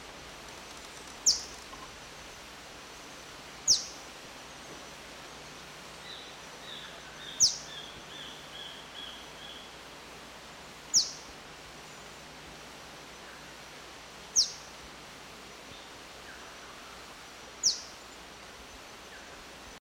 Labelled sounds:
Mistletoebird (Dicaeum hirundinaceum)
- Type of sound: call